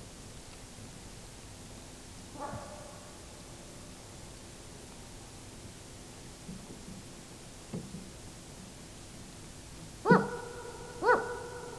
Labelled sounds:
Ural Owl (Strix uralensis)
- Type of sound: alarm call